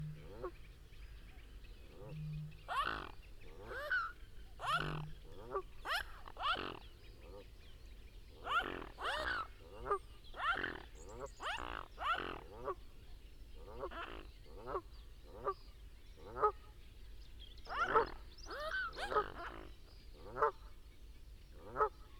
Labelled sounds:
Mute Swan (Cygnus olor)
- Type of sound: call
- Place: Mendip District, (near Westhay), Somerset, England, United Kingdom
- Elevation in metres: 0
- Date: 2010-04-29 05:03
- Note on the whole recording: Mute swan calls ... not filtered ... parabolic ... background noise